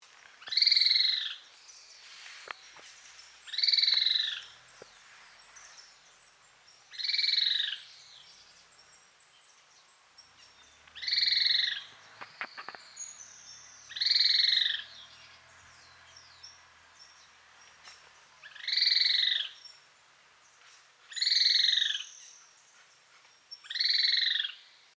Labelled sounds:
Perija Tapaculo (Scytalopus perijanus)
- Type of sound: song
- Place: Manaure, Cesar, Colombia
- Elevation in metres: 2300
- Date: 2019-10-25 07:30
- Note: About 10m away in cloud forest